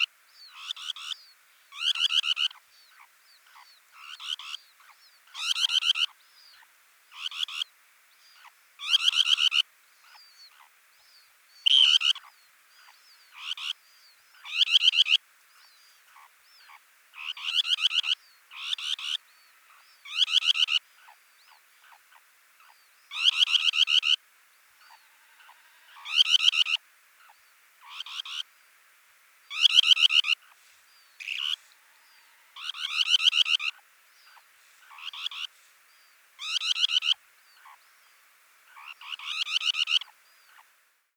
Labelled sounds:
Dunlin (Calidris alpina)